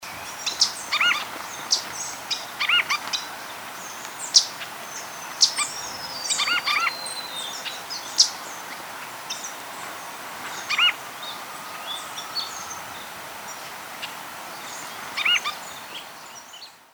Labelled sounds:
Blue-naped Chlorophonia (Chlorophonia cyanea)
- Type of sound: call
- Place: Road to Pedra do Baú, Campos do Jordão, SP, Brazil
- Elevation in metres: 1400
- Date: 2002-04-04 08:00
- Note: Montane forest. Calls by a male and a female, after playback. These are Calls A and B in our DVD-ROM 'Birds of Brazil'